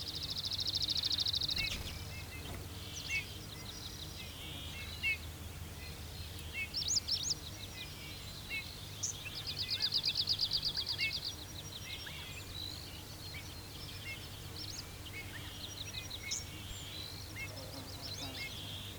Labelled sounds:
Arctic Warbler (Phylloscopus borealis)